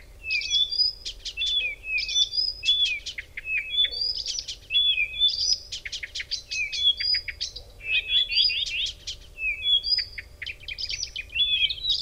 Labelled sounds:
Blyth's Reed Warbler (Acrocephalus dumetorum)